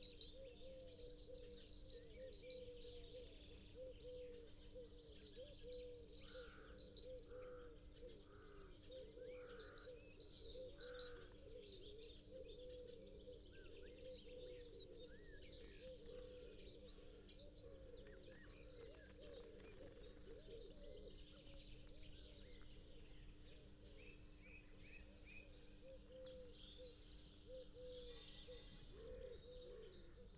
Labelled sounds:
Great Tit (Parus major)
- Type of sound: call